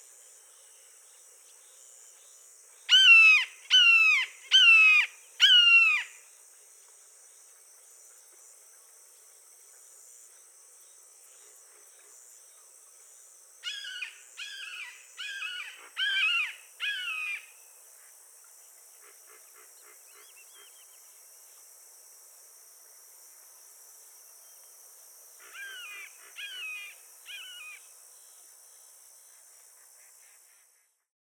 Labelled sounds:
Red-shouldered Hawk (Buteo lineatus)